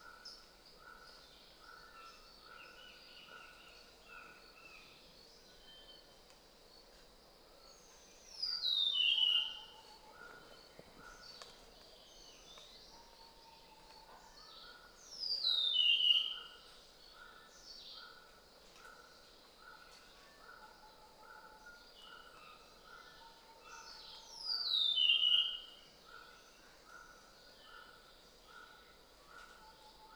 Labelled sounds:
White-breasted Wood Wren (Henicorhina leucosticta)
- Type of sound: song